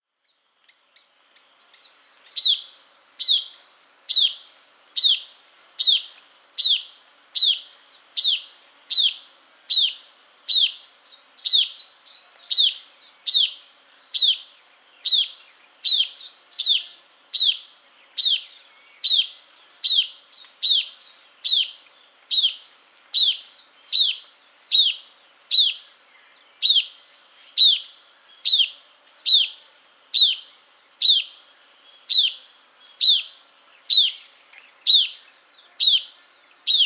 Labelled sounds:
Hill Prinia (Prinia superciliaris)
- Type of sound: call, duet
- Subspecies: erythropleura
- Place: KM34.5 Ridge Fork, Doi Inthanon National Park, Thailand
- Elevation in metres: 1600
- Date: 2021-03-25 07:44